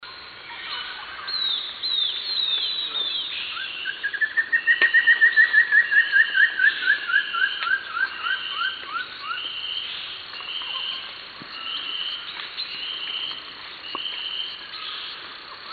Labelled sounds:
Dusky-capped Woodcreeper (Lepidocolaptes fuscicapillus)
- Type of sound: song
- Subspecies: fuscicapillus
- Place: Borba, Amazonas, Brazil
- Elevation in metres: 30
- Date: 2004-08-15 17:08
- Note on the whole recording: Open area at edge of degraded terra firme forest. Seen after playback